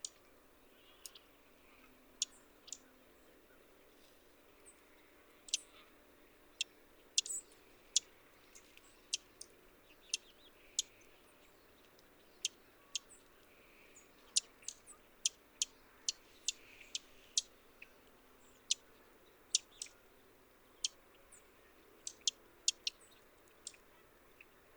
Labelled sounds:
LeConte's Sparrow (Ammospiza leconteii)